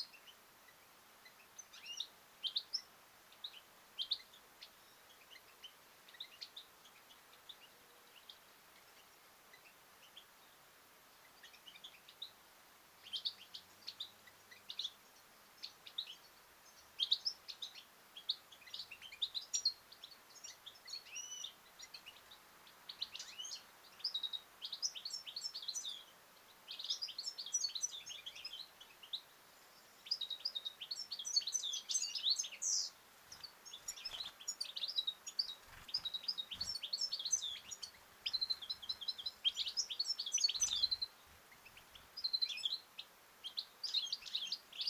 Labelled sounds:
European Goldfinch (Carduelis carduelis)